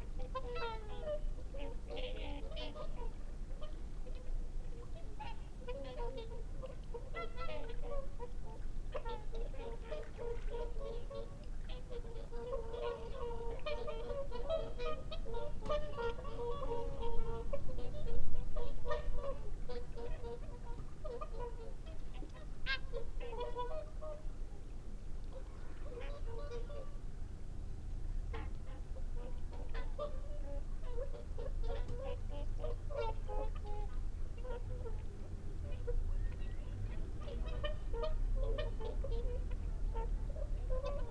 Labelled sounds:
Whooper Swan (Cygnus cygnus)